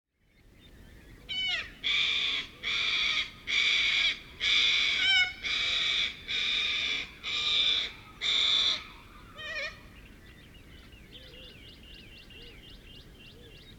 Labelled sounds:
Little Corella (Cacatua sanguinea)
- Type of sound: call
- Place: Paroo Darling National Park, New South Wales, Australia
- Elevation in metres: 120
- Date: 2021-10-02 08:00